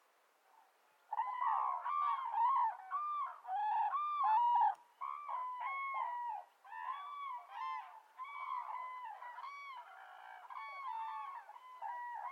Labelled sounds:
Common Crane (Grus grus)
- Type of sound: call
- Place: Poleski NP, Gmina Urszulin, Włodawa County, Lublin Voivodeship, Poland
- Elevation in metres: 170
- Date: 2022-09-17 12:35
- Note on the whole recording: ploughed land, flock of foraging birds